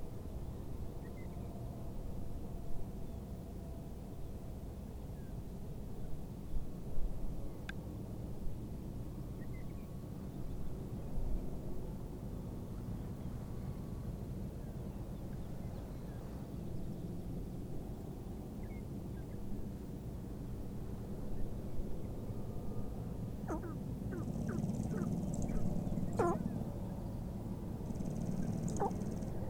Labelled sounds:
Sharp-tailed Grouse (Tympanuchus phasianellus)